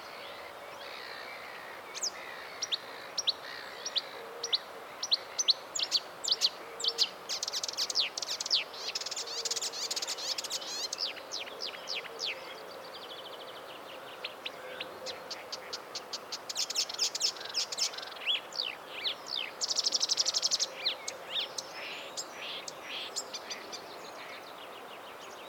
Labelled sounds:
Marsh Warbler (Acrocephalus palustris)
- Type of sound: song